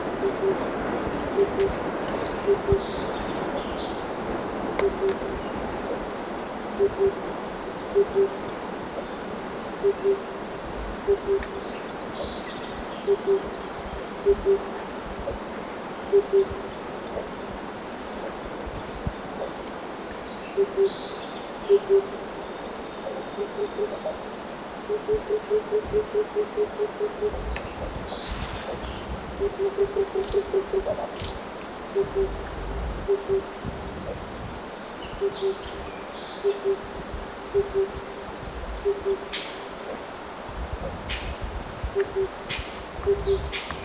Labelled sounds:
Oriental Cuckoo (Cuculus optatus)
- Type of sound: song
- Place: Rechka Mishiha village at Baikal Ringing Station, Tankhoy, Irkutsk, Russian Federation
- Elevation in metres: 461
- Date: 2018-05-26 06:34